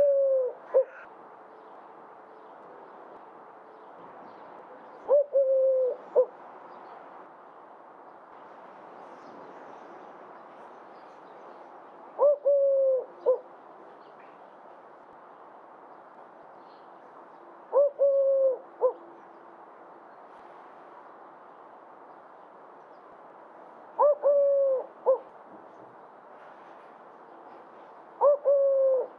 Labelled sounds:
Eurasian Collared Dove (Streptopelia decaocto)